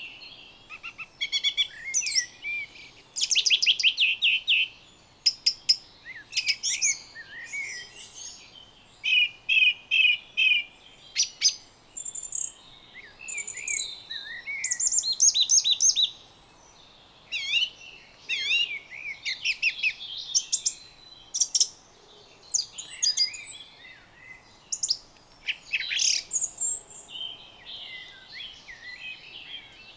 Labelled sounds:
Song Thrush (Turdus philomelos)
- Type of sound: song